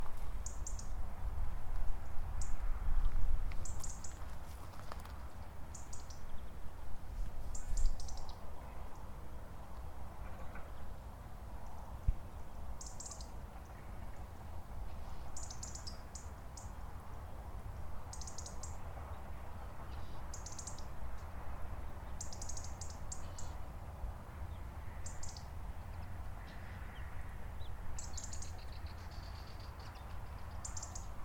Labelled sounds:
European Robin (Erithacus rubecula)
- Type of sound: call
- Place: Alt Camp (near El Pla de Santa Maria), Tarragona, Catalunya, Spain
- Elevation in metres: 320
- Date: 2020-09-21 08:00